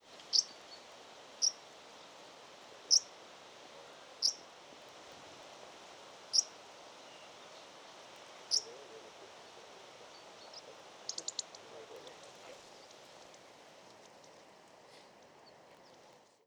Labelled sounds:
Corn Bunting (Emberiza calandra)
- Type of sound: call, flight call
- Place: Ölands södra udde, Mörbylånga Municipality, Kalmar län, Sweden
- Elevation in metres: 0
- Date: 2020-05-12 05:45
- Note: Slight noise reduction and high pass filter (6db, 1500Hz)